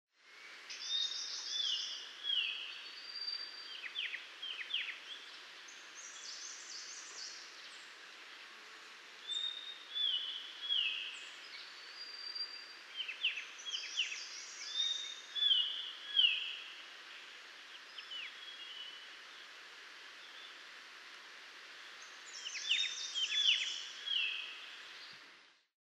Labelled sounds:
Black-winged Cuckooshrike (Lalage melaschistos)
- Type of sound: song
- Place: Eagle Nest, Bompu camp area, Arrunachal Pradesh, India
- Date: 2018-04-01 11:00